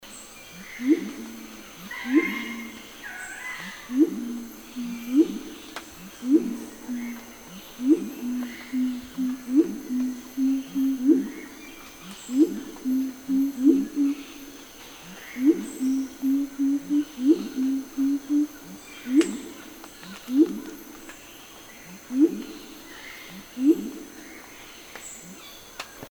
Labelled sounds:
White-necked Coucal (Centropus ateralbus)
- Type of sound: song?
- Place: Pokili Reserve, New Britain, Bismarck Archipelago, Papua New Guinea
- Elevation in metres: 10
- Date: 2008-07-19 09:00
- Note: This is a portion of a much longer series of calls. had to cut it to comply with the 1mb limit